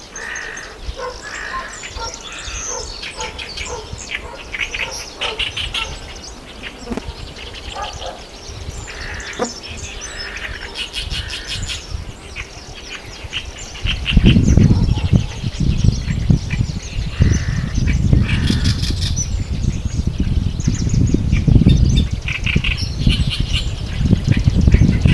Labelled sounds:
Oriental Reed Warbler (Acrocephalus orientalis)
- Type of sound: song